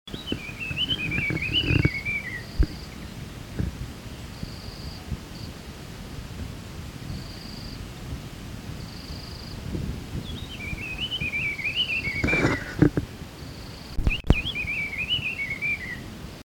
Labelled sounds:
Flame-templed Babbler (Dasycrotapha speciosa)
- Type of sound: song
- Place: Mount Talinis, Negros, Philippines
- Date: 1994-01-02
- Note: Bird singing a few phrases